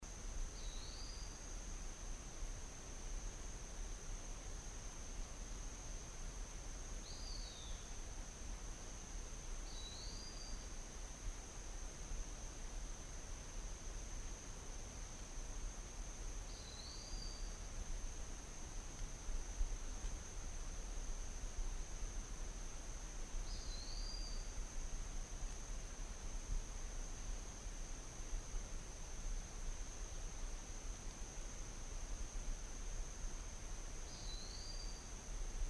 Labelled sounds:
Eastern Wood Pewee (Contopus virens)
- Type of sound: song
- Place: Bandy Creek Campground, United States
- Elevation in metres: 480
- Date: 2015-07-29 17:30